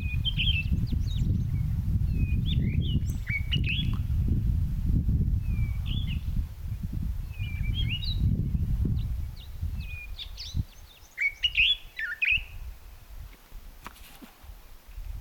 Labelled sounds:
African Red-eyed Bulbul (Pycnonotus nigricans)
- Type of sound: call